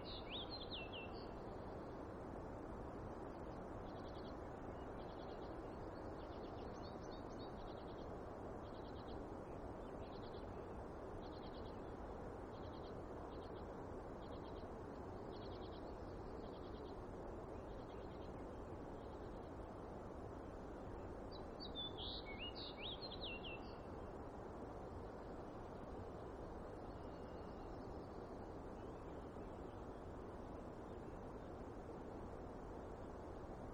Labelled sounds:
Red Fox Sparrow (Passerella iliaca)
- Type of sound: song